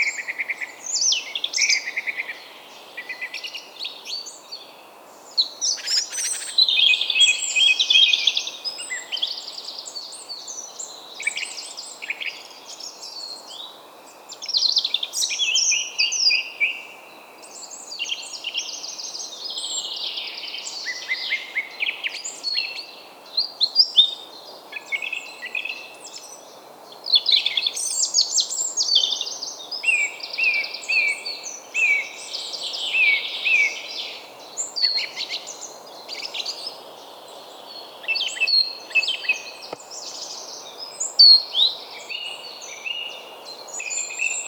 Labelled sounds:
European Robin (Erithacus rubecula)
- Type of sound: song